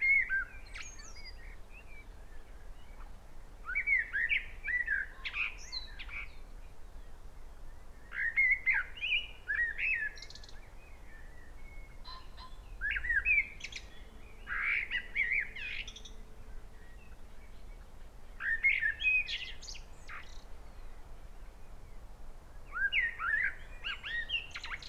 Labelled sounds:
Common Blackbird (Turdus merula)
- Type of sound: song